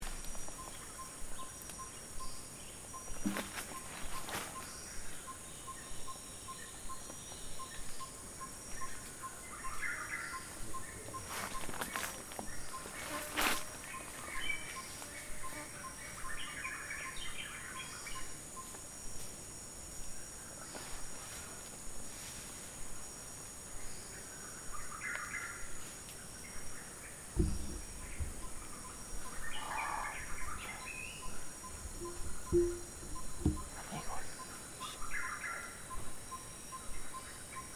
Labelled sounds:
Yellow-rumped Tinkerbird (Pogoniulus bilineatus)
- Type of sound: song
- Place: Mbam et Djerem National Park, WCS research station for Chimpanzee studies, main camp, Cameroon
- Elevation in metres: 750
- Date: 2019-03-04 10:00
- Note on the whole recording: Male heard on forest interior near the camp, from canopy. Also P.subsulphureus present and more frequent than this species. Recording distance was 10 meters